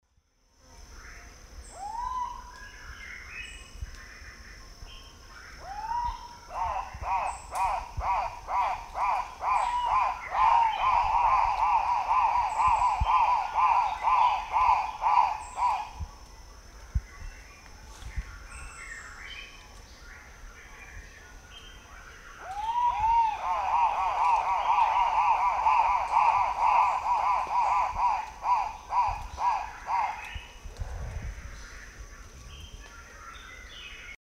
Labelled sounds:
Red-crested Turaco (Tauraco erythrolophus)
- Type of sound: 2 Individuals sing together, song
- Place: Kinjila, Angola
- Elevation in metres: 1100
- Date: 2019-09-23 17:00